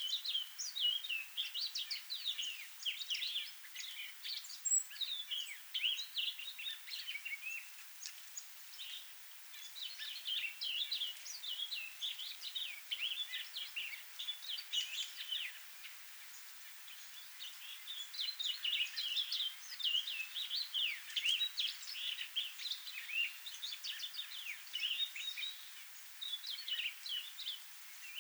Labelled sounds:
Purple Finch (Haemorhous purpureus)